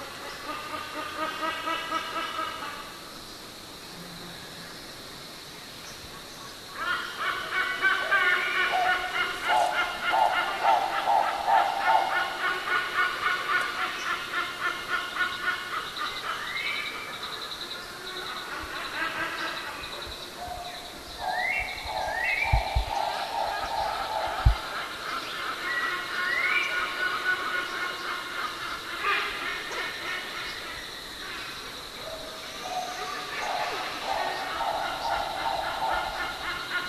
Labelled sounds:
Fischer's Turaco (Tauraco fischeri)
- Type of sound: song